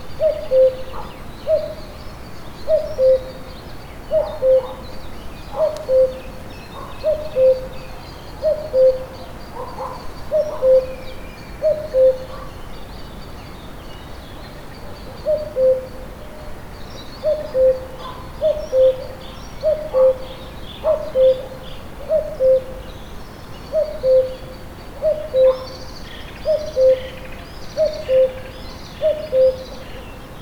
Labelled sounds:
Common Cuckoo (Cuculus canorus)
- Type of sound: call